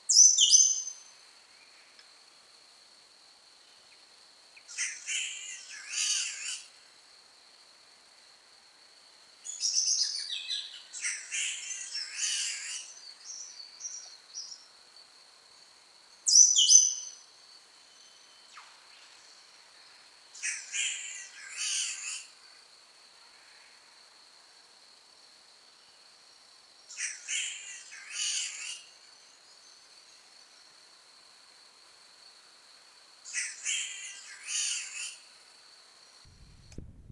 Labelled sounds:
Spotted Catbird (Ailuroedus maculosus)
- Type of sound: song